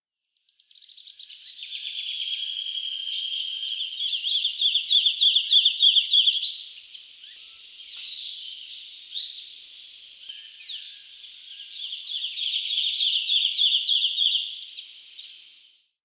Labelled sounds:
Lemon-chested Greenlet (Hylophilus thoracicus)
- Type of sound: song